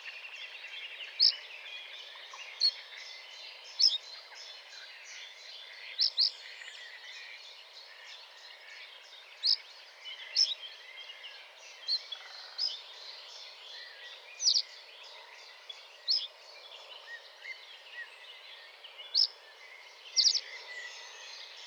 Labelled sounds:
Common Reed Bunting (Emberiza schoeniclus)